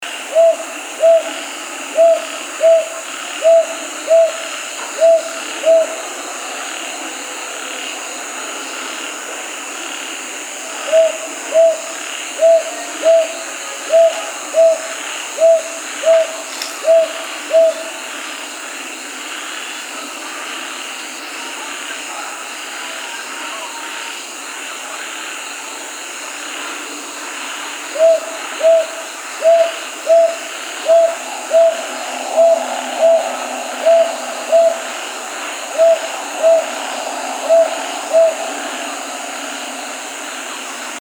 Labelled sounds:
Northern Boobook (Ninox japonica)
- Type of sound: song
- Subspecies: florensis
- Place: near Dongzhai Nature Reserve, Henan Province, China
- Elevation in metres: 120
- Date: 2019-05-23 21:00